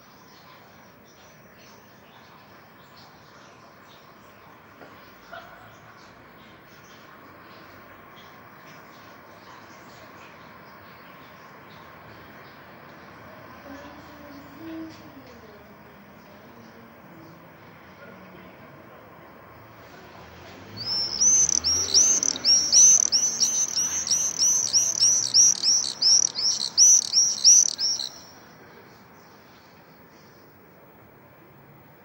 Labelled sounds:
Common Swift (Apus apus)